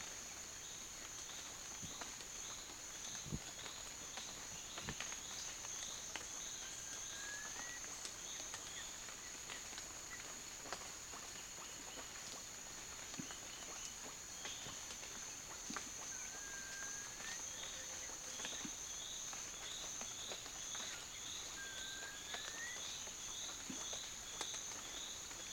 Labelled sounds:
Salvin's Curassow (Mitu salvini)
- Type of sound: call